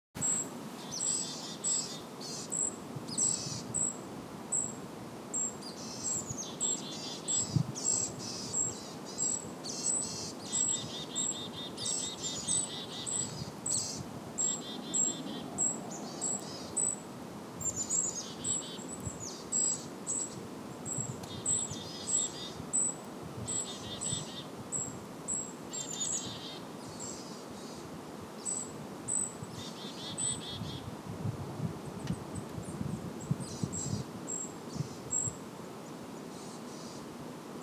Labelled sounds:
Boreal Chickadee (Poecile hudsonicus)
- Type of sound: call
- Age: adult
- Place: Paroisse de Richibouctou (near Richibucto-Village), Comté de Kent, Nouveau-Brunswick, Canada
- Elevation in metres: 10
- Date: 2020-12-07 15:30
- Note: In dense medium aged coniferous forest along tidal inlet; several Boreal Chickadees travelling with several Black-capped Chickadees and at least one Golden-crowned Kinglet. BCCHs came in quickly to pishing but BOCH only appeared after brief playback of Boreal calls